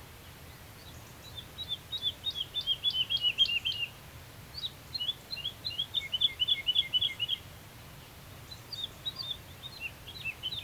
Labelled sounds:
Woodlark (Lullula arborea)
- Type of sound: song